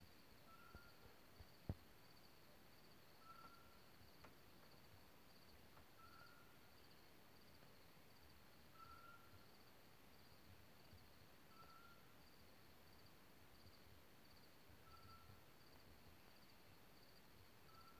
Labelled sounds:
Eurasian Scops Owl (Otus scops)
- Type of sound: song
- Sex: male
- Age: adult
- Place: Chorges, Hautes-Alpes, Provence-Alpes-Côte d'Azur, France
- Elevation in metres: 1000
- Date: 2020-05-08 00:30